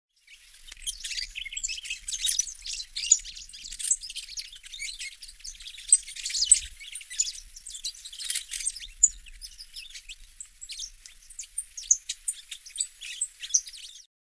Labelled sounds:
Grassland Yellow Finch (Sicalis luteola)
- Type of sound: song
- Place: Boca de Macareo, Delta Amac 20 -, Venezuela
- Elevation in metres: 60
- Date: 1994-10-19 09:00